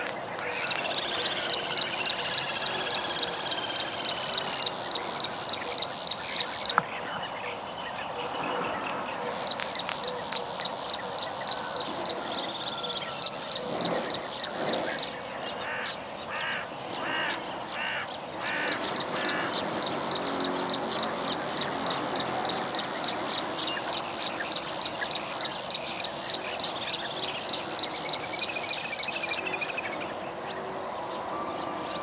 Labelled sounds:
Graceful Prinia (Prinia gracilis)
- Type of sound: song
- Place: Nizip, Gaziantep, Turkey
- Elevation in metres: 340
- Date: 2023-05-11 06:30